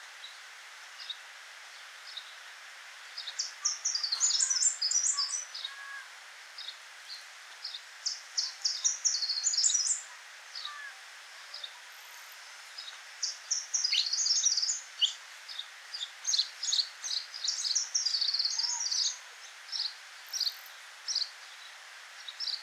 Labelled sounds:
Purple-banded Sunbird (Cinnyris bifasciatus)
- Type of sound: song